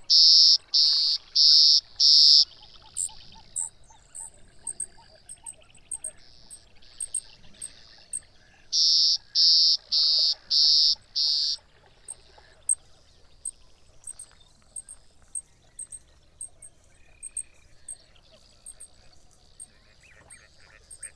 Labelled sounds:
Clay-colored Sparrow (Spizella pallida)